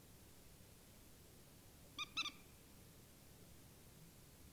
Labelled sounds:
Common Moorhen (Gallinula chloropus)
- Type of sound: nocturnal flight call
- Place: North Leigh, Oxfordshire., United Kingdom
- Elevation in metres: 140
- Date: 2020-05-03 00:30
- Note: From urban garden. No wetland or water nearby